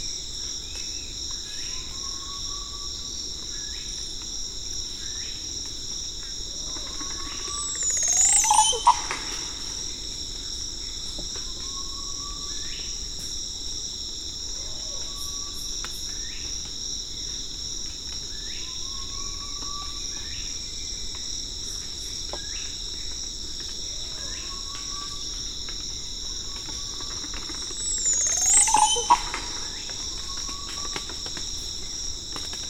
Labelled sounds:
Olive Oropendola (Psarocolius bifasciatus)
- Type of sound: song